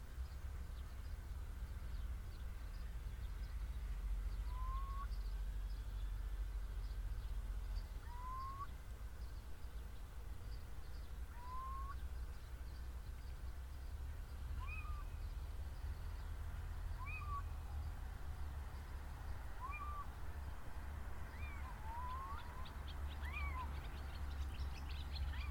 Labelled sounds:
Little Owl (Athene noctua)
- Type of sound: call
- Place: Tarragonès (near Cambrils), Tarragona, Catalunya, Spain
- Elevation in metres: 30
- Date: 2020-06-24 09:00